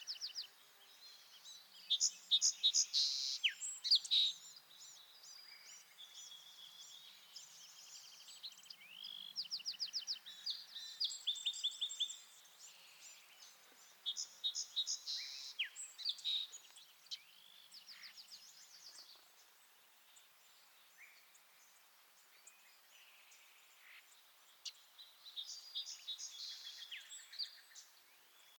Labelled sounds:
Song Sparrow (Melospiza melodia)
- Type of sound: song